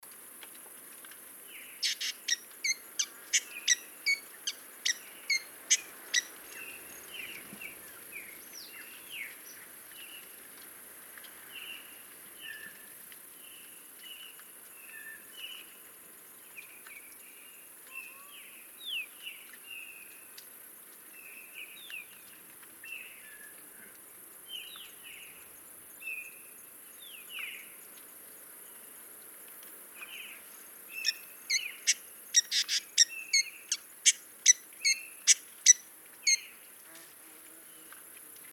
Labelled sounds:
Hooded Visorbearer (Augastes lumachella)
- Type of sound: song
- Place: Morro do Pai Inácio, Chapada Diamantina, Bahia, Brazil
- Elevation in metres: 1100
- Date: 2004-03-27 16:41
- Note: campo rupestre - same bird as in XC341887